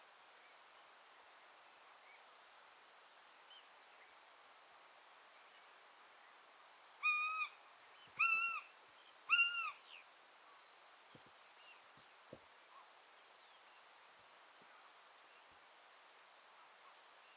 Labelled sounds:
Common Buzzard (Buteo buteo)
- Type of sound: call
- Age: adult, uncertain
- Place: Vierde Duintjes, Terschelling, Netherlands
- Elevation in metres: 0
- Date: 2021-05-15 14:37